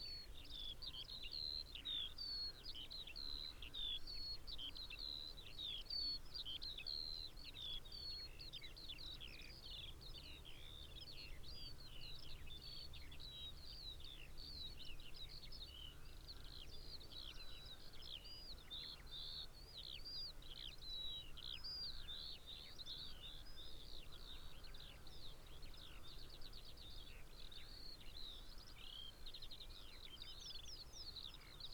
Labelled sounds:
Eurasian Skylark (Alauda arvensis)
- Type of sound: song